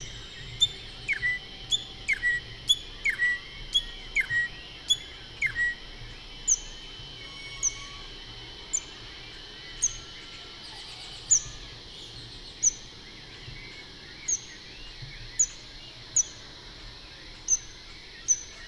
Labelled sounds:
Melodious Blackbird (Dives dives)
- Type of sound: call, song
- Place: Pacho Viejo, Emiliano Zapata, Veracruz, Mexico
- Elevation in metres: 1200
- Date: 2016-06-18 07:30
- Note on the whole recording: Ornitronik Parabolic